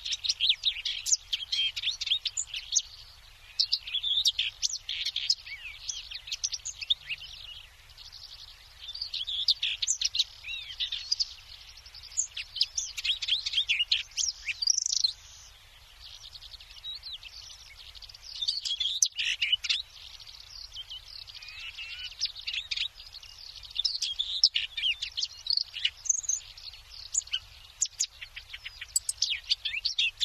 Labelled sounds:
Common Whitethroat (Curruca communis)
- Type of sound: song